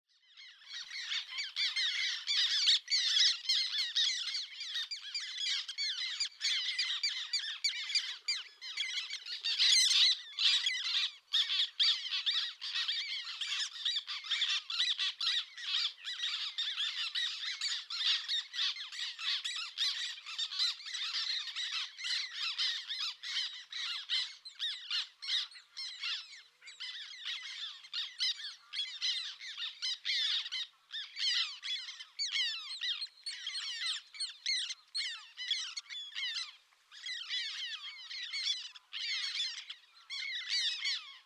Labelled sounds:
Black Tern (Chlidonias niger)
- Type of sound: call, colony
- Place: Hasselt, Zwartewaterland, Overijssel, Netherlands
- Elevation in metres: 0
- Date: 2017-05-21 10:00